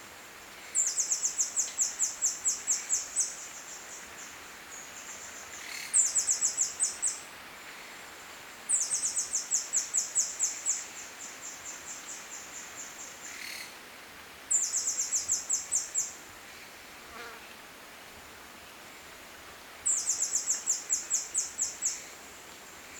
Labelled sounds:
White-chinned Sapphire (Chlorestes cyanus)
- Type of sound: song